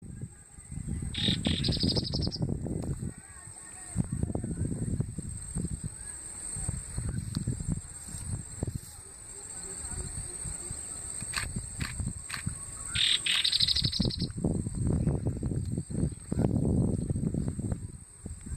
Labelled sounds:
Chestnut-capped Babbler (Timalia pileata)
- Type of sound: call
- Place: Tamluk (near Char Kantapukur), Howrah, West Bengal, India
- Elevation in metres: 10
- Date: 2017-05-20 11:32
- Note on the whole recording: Was the recording modified significantly? A - Clipped from a larger recording. No other modifications Habitat: Grasslands (un-cultivated) with long (very long) grass within knee-deep water Behavior: Moving within gass strands at short intervals sometimes without reesting on the grass Plumage: Unknown Sex: Unknown Anything else that may have affected the bird's singing behavior (light conditions, weather, etc.): Bright sunlight, hot and very humid weather with temperature about 37Degree Centigrade. Humidity 97%